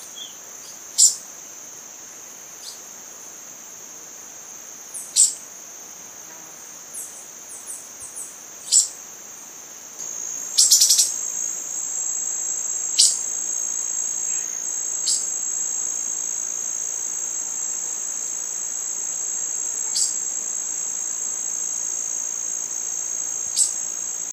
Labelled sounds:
Squamate Antbird (Myrmoderus squamosus)
- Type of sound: alarm call, call
- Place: Itapoá, Santa Catarina, Brazil
- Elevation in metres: 20
- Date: 2020-02-14 9:40